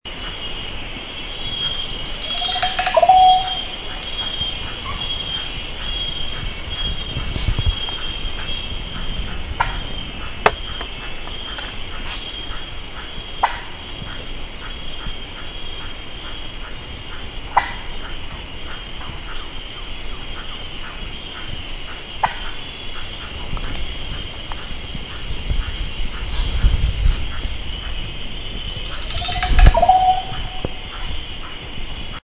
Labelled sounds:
Olive Oropendola (Psarocolius bifasciatus)
- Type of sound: call, song
- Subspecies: bifasciatus
- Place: Tucuruí dam, right margin of the lake, state of Pará, Brazil
- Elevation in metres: 70
- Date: 2006-11-27 09:00